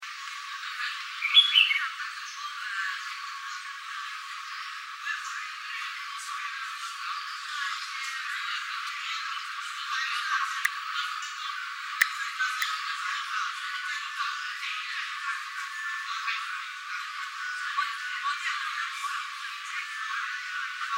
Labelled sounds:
Red-whiskered Bulbul (Pycnonotus jocosus)
- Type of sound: song
- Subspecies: jocosus
- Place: Yuexiu Park, Guangzhou Shi, Guangdong Sheng, China
- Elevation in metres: 20
- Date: 2014-08-15 10:00